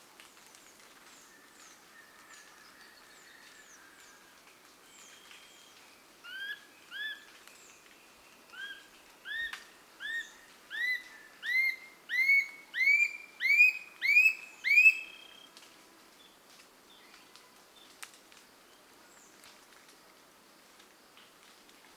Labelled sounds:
Grey-hooded Attila (Attila rufus)